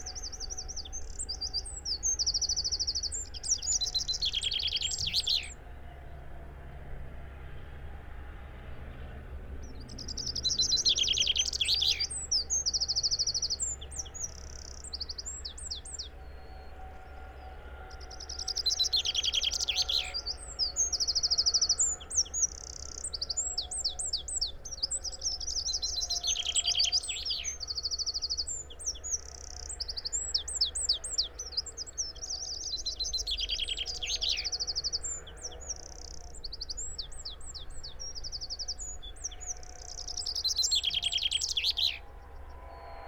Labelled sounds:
Common Chaffinch (Fringilla coelebs)
- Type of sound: song